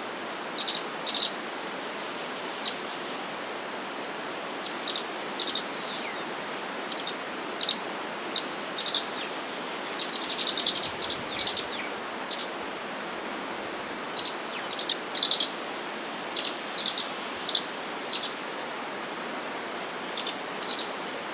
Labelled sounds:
Spot-winged Antbird (Myrmelastes leucostigma)